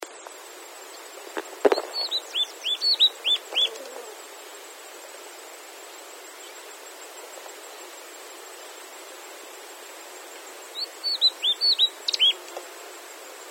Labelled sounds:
Plumbeous Seedeater (Sporophila plumbea)
- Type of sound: song
- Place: Emas National Park, Goias state, Brazil
- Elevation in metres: 830
- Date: 2008-03-05 09:14